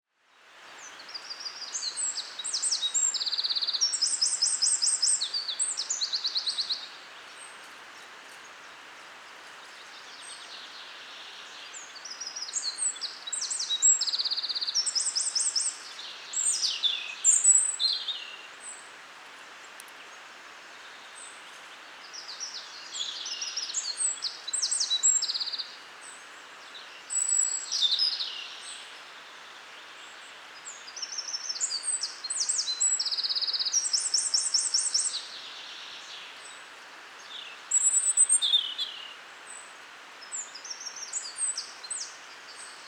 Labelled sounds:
Eurasian Wren (Troglodytes troglodytes)
- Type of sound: song
- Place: Rososh, Svalyavs'kyi district, Zakarpattia Oblast, Ukraine
- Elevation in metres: 800
- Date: 2023-05-02 09:10